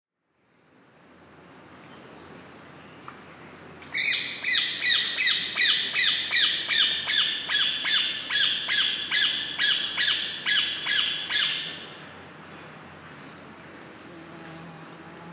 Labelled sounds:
Rose-ringed Parakeet (Psittacula krameri)
- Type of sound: call
- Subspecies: borealis
- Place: Bardiya National Park, Bardiya, Lumbini Province, Nepal
- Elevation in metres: 170
- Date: 2023-02-26 17:30